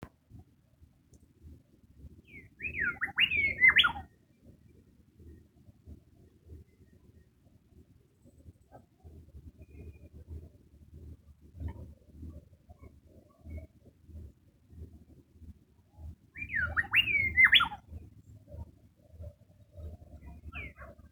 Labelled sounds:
Whiskered Wren (Pheugopedius mystacalis)
- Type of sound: song
- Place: Marinilla, Marinilla, Antioquia, Colombia
- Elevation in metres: 2100
- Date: 2018-09-08 09:30